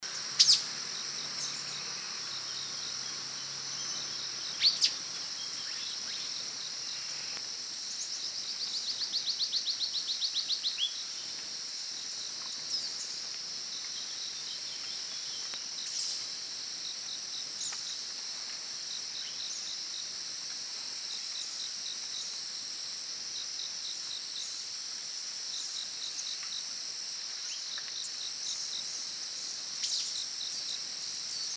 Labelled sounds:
McGregor's Cuckooshrike (Malindangia mcgregori)
- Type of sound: call, song
- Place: New Bataan, Compostela Valley, Davao Region, Philippines
- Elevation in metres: 1200
- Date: 2020-02-15 07:39